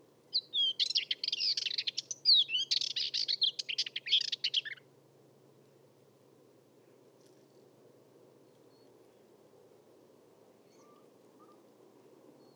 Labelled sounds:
Menetries's Warbler (Curruca mystacea)
- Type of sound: song
- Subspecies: turcmenica
- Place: Maylytogay, Kazakhstan
- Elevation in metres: 137
- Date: 2011-04-21 07:20